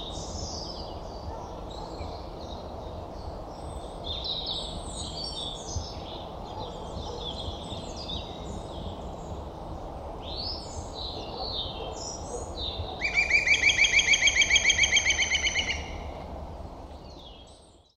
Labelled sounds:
Iberian Green Woodpecker (Picus sharpei)
- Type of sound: Advertising call